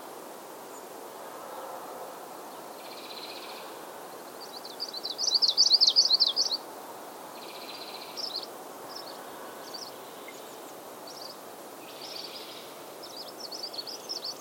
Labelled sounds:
Two-barred Warbler (Phylloscopus plumbeitarsus)
- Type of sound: song